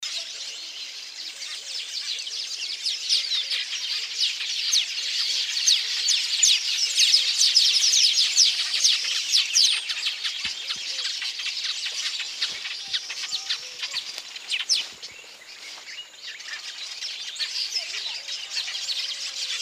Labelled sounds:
Black-headed Weaver (Ploceus melanocephalus)
- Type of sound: call, song
- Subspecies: fischeri
- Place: Hoima Kontiki Hotel, Hoima, Bunyoro District, Uganda
- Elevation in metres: 1124
- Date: 2010-06-22 6:50
- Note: call and song near active colony of Ploceus cucullatus and P. nigerrimus, location approximate